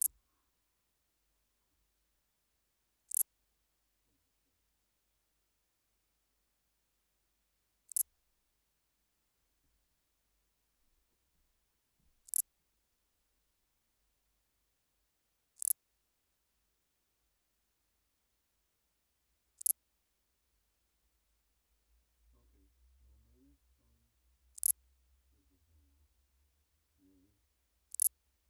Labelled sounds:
Corsican Saddle Bush-cricket (Corsteropleurus chopardi)
- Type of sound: calling song
- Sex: male
- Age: adult
- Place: Corsica, L'Ospedale, near refuge at Cartalavone, 11VIII2006, France
- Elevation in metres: 1300
- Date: 2006-08-18 22:07
- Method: studio recording